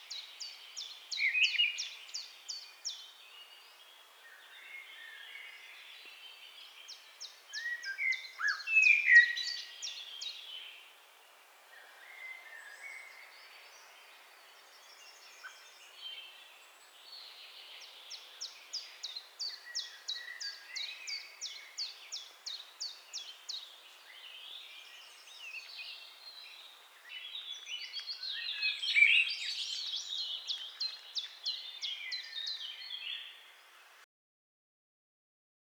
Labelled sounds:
Mistle Thrush (Turdus viscivorus)
- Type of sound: song